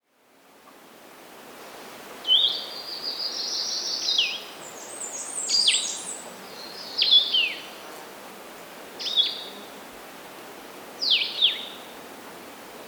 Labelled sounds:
Blue-headed Vireo (Vireo solitarius)
- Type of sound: song
- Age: adult
- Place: Little Kennebago Lake, Franklin Co., Maine, United States
- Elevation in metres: 550
- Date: 2017-06-09 16:37